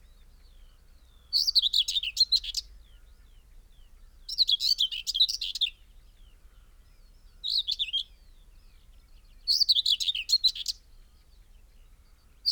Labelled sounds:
Common Whitethroat (Curruca communis)
- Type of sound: song